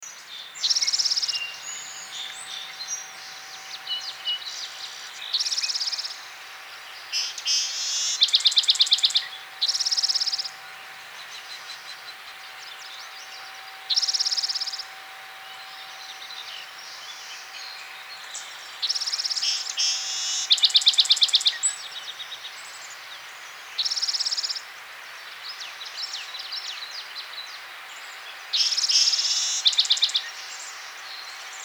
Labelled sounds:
Song Sparrow (Melospiza melodia)
- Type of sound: song
- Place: San Joquin Wildlife Sanctuary, Irvine, Orange County, California, United States
- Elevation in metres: 10
- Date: 2015-05-17 10:27